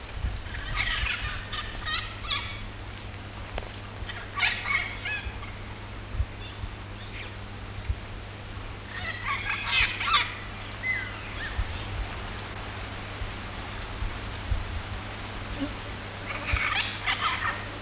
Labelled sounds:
Chestnut-fronted Macaw (Ara severus)
- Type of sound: call
- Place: Cocha Cashu Biological Station, Manu National Park, Peru
- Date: 2001-09-18
- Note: series of faint calls given whilst perched. Habitat: Evergreen lowland forest, Flood plain forest. Ref: CC8B436